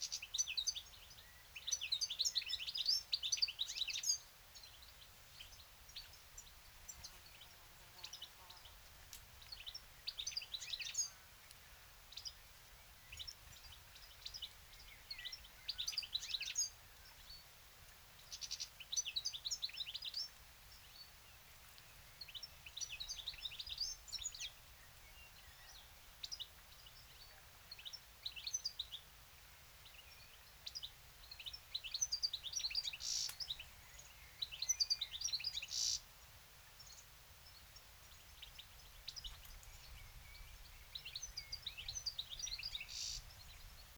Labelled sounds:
European Goldfinch (Carduelis carduelis)
- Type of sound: song